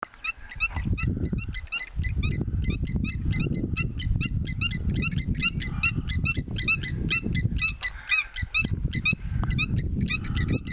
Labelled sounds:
Black-winged Stilt (Himantopus himantopus)
- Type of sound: flight call
- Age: adult
- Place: Pan between bush clumps, Armika, Wesselsbron, Free State, South Africa
- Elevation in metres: 1300
- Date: 2019-10-24 11:30